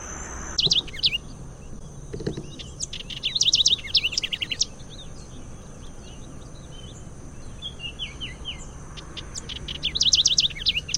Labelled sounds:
House Wren (Troglodytes aedon)
- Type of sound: song
- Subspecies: intermedius
- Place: Minatitlan, refineria de SAnta Alejandrina, Veracruz, Mexico
- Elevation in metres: 40
- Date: 2016-04-18 06:30